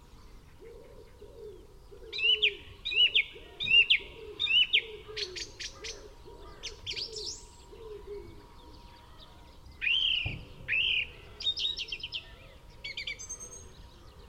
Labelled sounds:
Song Thrush (Turdus philomelos)
- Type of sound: song